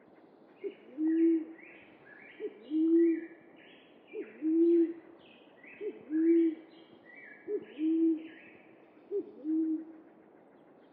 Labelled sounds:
Band-tailed Pigeon (Patagioenas fasciata)
- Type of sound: song